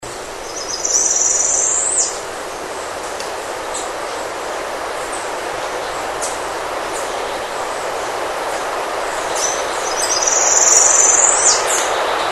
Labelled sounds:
Tropical Parula (Setophaga pitiayumi)
- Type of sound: song
- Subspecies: pitiayumi
- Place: Fazenda Capricornio, Ubatuba, Brazil
- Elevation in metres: 100
- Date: 1998-12-18 10:43
- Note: Originally misidentified as Chestnut-bellied Euphonia